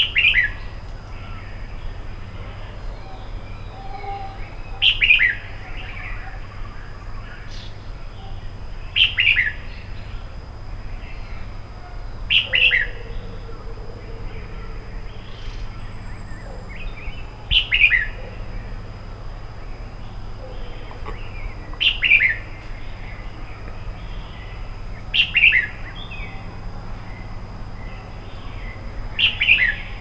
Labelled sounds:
Red-whiskered Bulbul (Pycnonotus jocosus)
- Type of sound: song